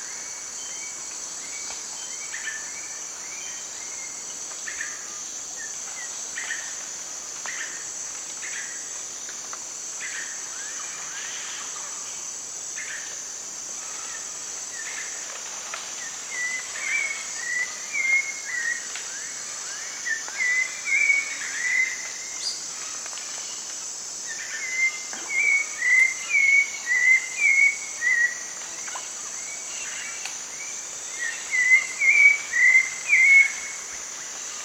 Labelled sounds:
Hauxwell's Thrush (Turdus hauxwelli)
- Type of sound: song